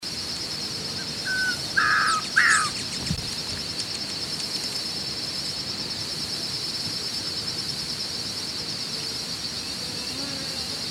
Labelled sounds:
Chestnut-crowned Antpitta (Grallaria ruficapilla)
- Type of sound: song, song (atypical)
- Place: Azuay: upper Yunguilla Valley, Ecuador
- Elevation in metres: 1650
- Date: 1998-11-24 06:50